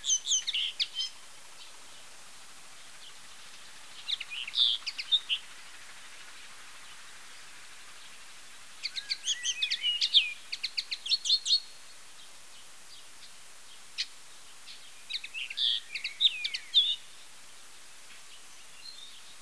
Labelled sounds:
Common Linnet (Linaria cannabina)